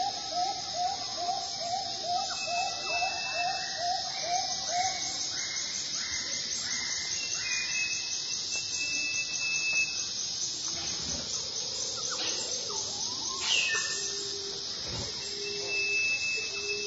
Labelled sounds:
Amboyna Cuckoo-Dove (Macropygia amboinensis)
- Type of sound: song